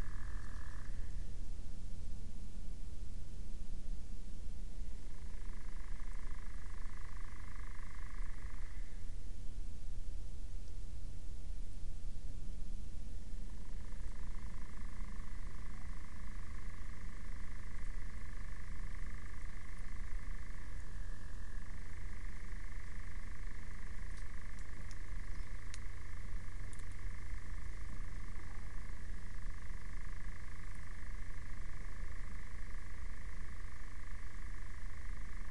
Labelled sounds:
European Nightjar (Caprimulgus europaeus)
- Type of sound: song